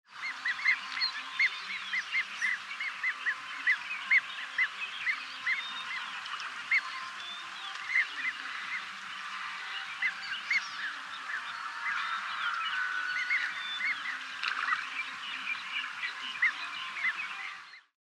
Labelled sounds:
Andaman Teal (Anas albogularis)
- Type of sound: call
- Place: Near Chouldari, South Andaman County, Andaman and Nicobar Islands, India
- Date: 2017-04-23 16:30